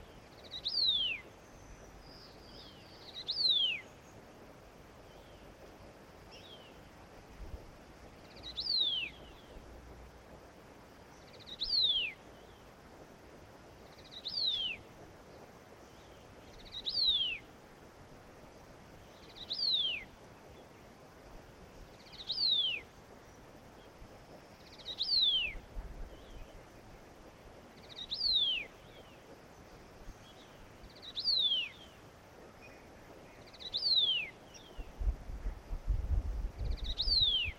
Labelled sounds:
Streaked Laughingthrush (Trochalopteron lineatum)